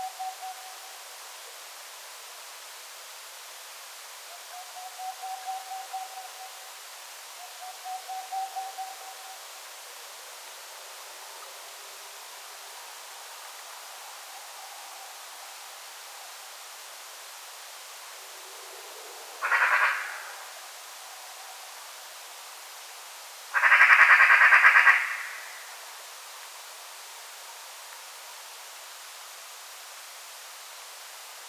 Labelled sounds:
Boreal Owl (Aegolius funereus)
- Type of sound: song